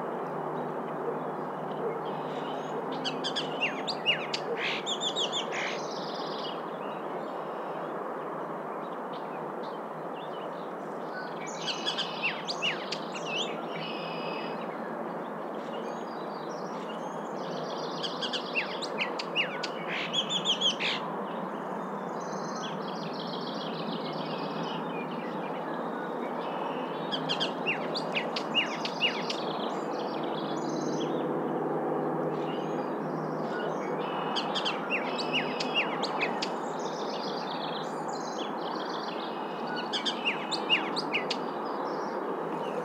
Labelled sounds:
Bullock's Oriole (Icterus bullockii)
- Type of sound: song